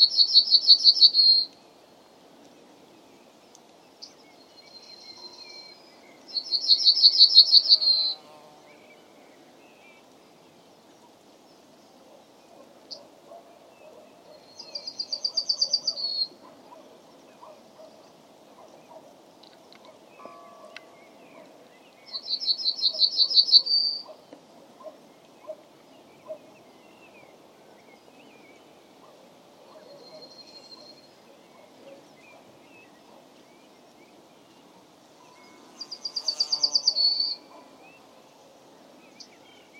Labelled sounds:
Yellowhammer (Emberiza citrinella)